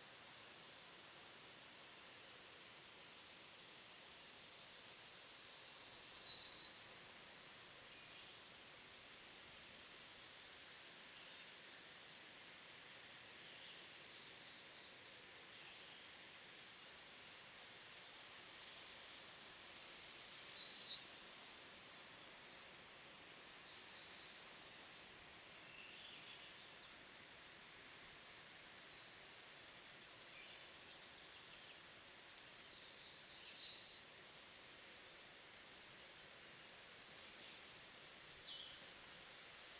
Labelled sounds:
Golden-cheeked Warbler (Setophaga chrysoparia)
- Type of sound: song